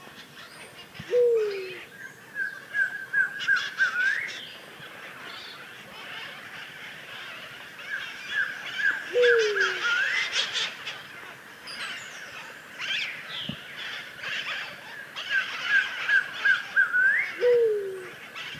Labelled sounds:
Ochre-bellied Dove (Leptotila ochraceiventris)
- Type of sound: song
- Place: Loja: nw-end Jorupe Reserve, Ecuador
- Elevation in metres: 1100
- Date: 2022-02-27 10:30